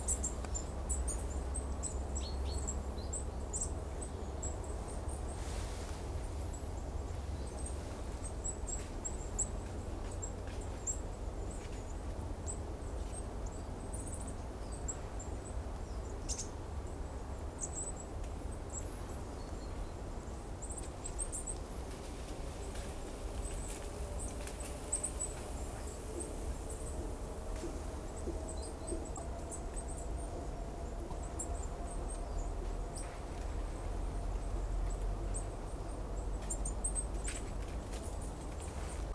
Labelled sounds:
Coal Tit (Periparus ater)